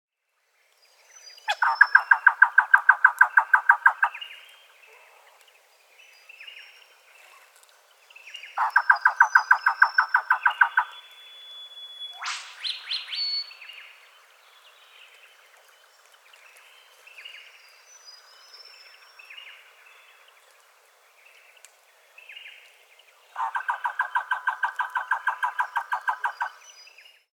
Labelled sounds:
White-eared Honeyeater (Nesoptilotis leucotis)
- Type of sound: song
- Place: Dunn's Swamp, Wollemi National Park, New South Wales, Australia
- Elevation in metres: 650
- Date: 2020-06-30 08:00